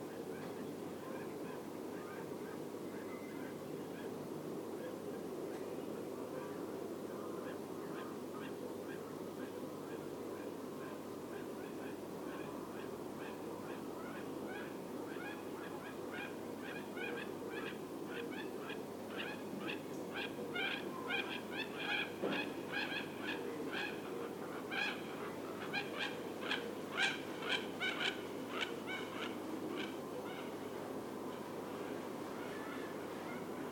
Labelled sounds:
Mandarin Duck (Aix galericulata)
- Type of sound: call, flight call
- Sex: female
- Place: Goeree-Overflakkee (near Ooltgensplaat), Goeree-Overflakkee, Zuid-Holland, Netherlands
- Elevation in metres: 0
- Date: 2021-03-07 06:18
- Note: Two females